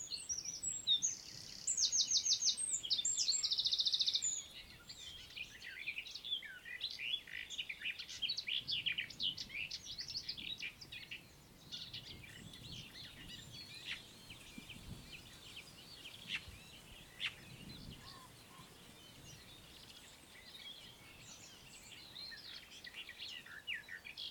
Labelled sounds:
Marsh Warbler (Acrocephalus palustris)
- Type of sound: song